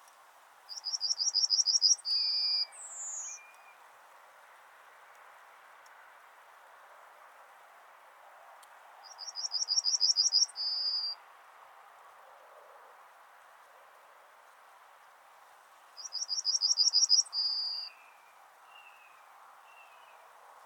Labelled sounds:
Yellowhammer (Emberiza citrinella)